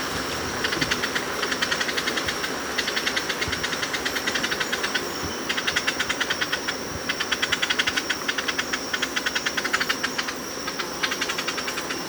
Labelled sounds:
Bar-winged Wood Wren (Henicorhina leucoptera)
- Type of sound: alarm call